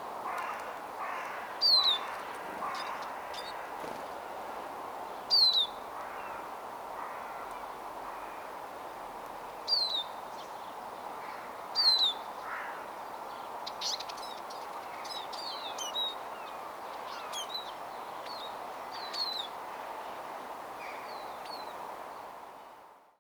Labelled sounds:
Eurasian Siskin (Spinus spinus)